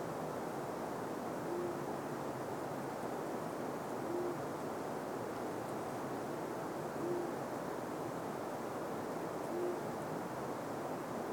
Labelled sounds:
Long-eared Owl (Asio otus)
- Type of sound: song